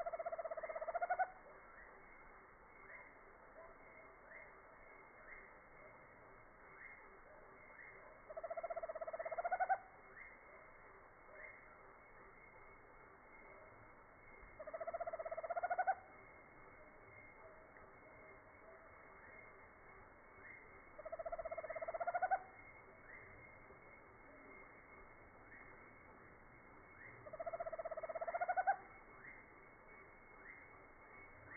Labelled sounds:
Tropical Screech Owl (Megascops choliba)
- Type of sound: song